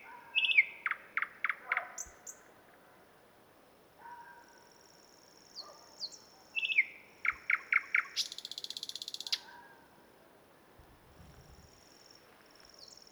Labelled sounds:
Thrush Nightingale (Luscinia luscinia)
- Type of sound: song